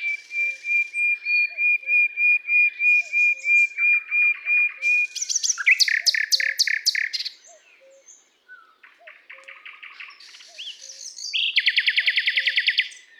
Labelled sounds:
Common Nightingale (Luscinia megarhynchos)
- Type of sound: song